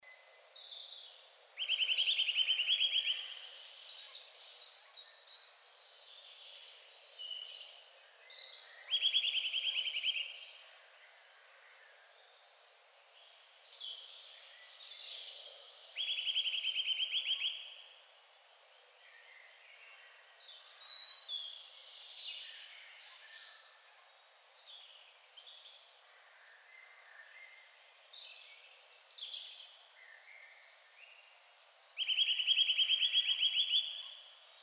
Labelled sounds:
Eurasian Nuthatch (Sitta europaea)
- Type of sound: song
- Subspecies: caesia
- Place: Elzetterbosch, Vijlen, Zuid-Limburg, Netherlands
- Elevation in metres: 200
- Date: 2009-04-02 09:05